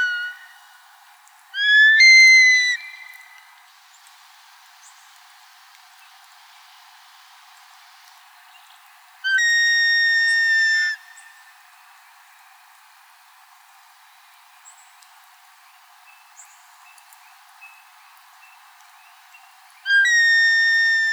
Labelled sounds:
Chaco Eagle (Buteogallus coronatus)
- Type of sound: song